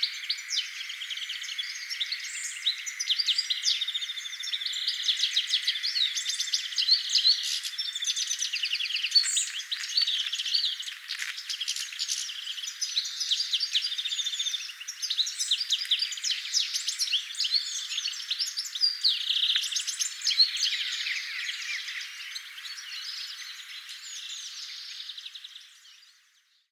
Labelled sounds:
European Goldfinch (Carduelis carduelis)